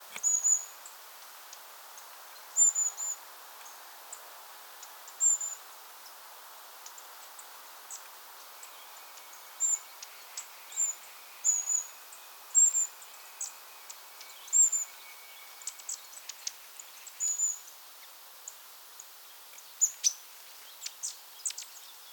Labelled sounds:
Silver-throated Bushtit (Aegithalos glaucogularis)
- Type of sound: alarm call, call
- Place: 大宁水库及其东部永定河废弃河道, Beijing, China
- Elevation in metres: 60
- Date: 2022-11-06 10:29